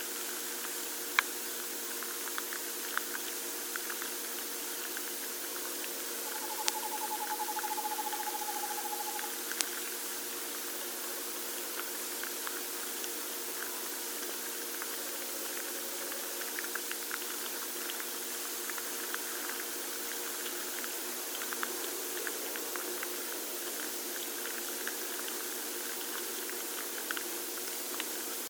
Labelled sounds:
Eastern Screech Owl (Megascops asio)
- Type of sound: song